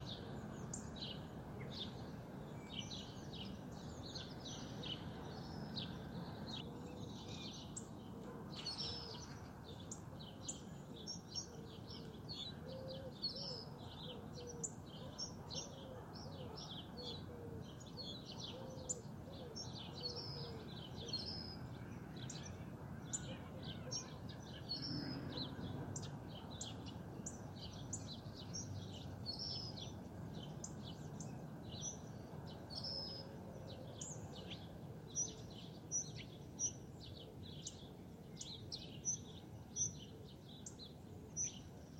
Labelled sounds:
Hawfinch (Coccothraustes coccothraustes)
- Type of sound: song
- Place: Vasaparken, Stockholm (near Stockholm), Stockholm Municipality, Stockholms län, Sweden
- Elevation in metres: 30
- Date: 2023-04-10 08:00